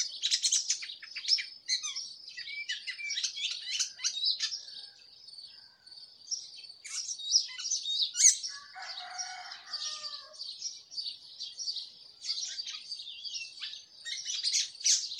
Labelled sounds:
Icterine Warbler (Hippolais icterina)
- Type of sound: song